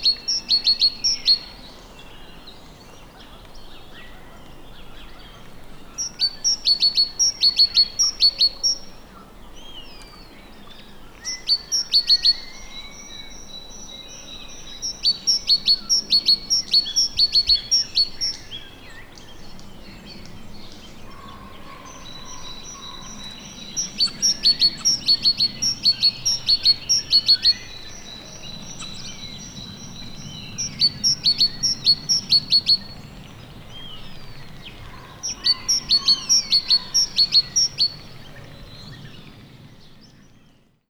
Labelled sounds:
Great Tit (Parus major)
- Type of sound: song